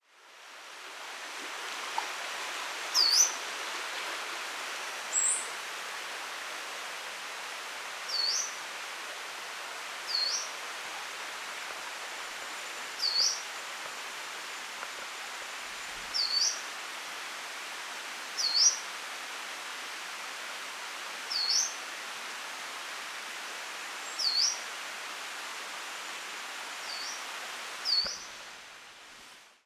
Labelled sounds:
Crimson-collared Tanager (Ramphocelus sanguinolentus)
- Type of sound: call
- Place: Parc national Volcan Arenal, La Fortuna, San Carlos, Provincia de Alajuela, Costa Rica
- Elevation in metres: 600
- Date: 2017-11-14 16:30
- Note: SennheiserME66-K6/ZOOM H2n ; High Pass Filter 3500Hz 6db